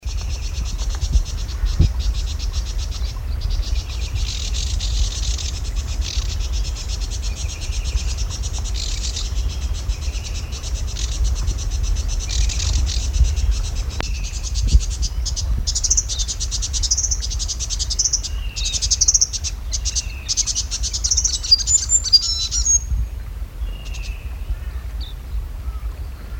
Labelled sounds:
White-browed Scrubwren (Sericornis frontalis)
- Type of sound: call, song
- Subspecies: tweedi
- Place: Coominglah Forest, North Burnett Regional, Queensland, Australia
- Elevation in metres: 500
- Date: 1998-04-22 09:00